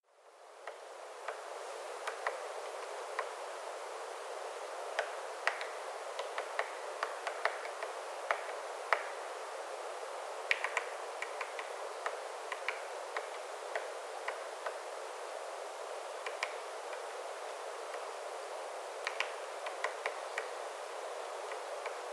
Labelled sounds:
Great Spotted Woodpecker (Dendrocopos major)
- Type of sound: wood knocking
- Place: Ruotila, Kouvola, Kymenlaakso, Finland
- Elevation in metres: 40
- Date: 2017-03-12 15:39